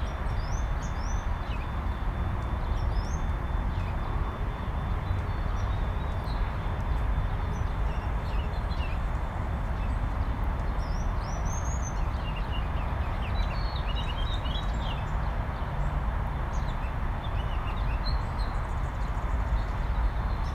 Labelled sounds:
Ruby-crowned Kinglet (Corthylio calendula)
- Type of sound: song
- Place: Lewis MacAdams Riverfront Park (formerly Marsh Park) (near Los Angeles), Los Angeles County, California, United States
- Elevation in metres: 110
- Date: 2023-03-31 08:30